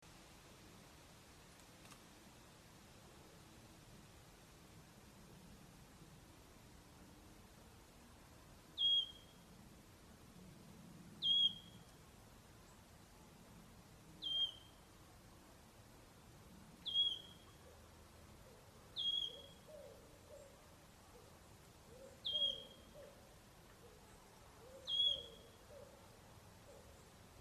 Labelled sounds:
Wood Warbler (Phylloscopus sibilatrix)
- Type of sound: call
- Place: Heiligenberg (Heidelberg), Karlsruhe, Baden-Württemberg, Germany
- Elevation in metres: 440
- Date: 2019-07-07 15:11